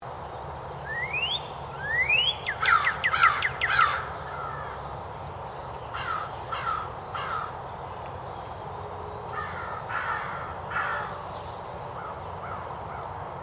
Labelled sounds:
Northern Cardinal (Cardinalis cardinalis)
- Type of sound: song
- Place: DeWitt (near East Syracuse), Onondaga County, New York, United States
- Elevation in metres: 130
- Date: 2023-02-20 10:00